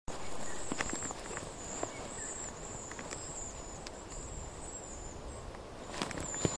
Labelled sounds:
Black Sittella (Daphoenositta miranda)
- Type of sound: call, flight call
- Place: 7 corners, near Tari Gap, Southern Highlands, Papua New Guinea
- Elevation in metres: 2700
- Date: 2014-04-22 11:30
- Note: A flock of 12 came through, giving these calls both at rest and in flight